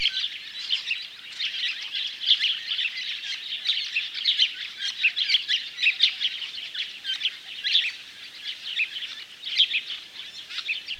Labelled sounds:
White-browed Woodswallow (Artamus superciliosus)
- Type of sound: flight call
- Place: Nombinnie Nature Reserve, Euabalong, New South Wales, Australia
- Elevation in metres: 160
- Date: 2013-09-20 17:30
- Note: Large flock flying over mallee habitat